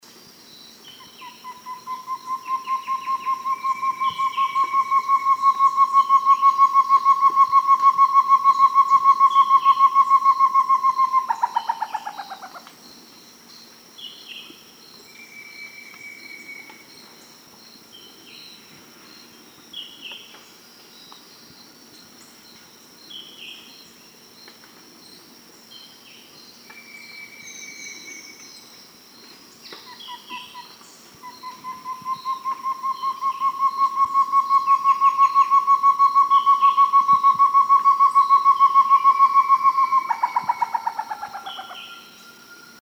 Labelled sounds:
Short-tailed Antthrush (Chamaeza campanisona)
- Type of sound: song
- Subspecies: campanisona
- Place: Boa Nova, BA - wet forest, Brazil
- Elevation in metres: 825
- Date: 1999-05-12 07:59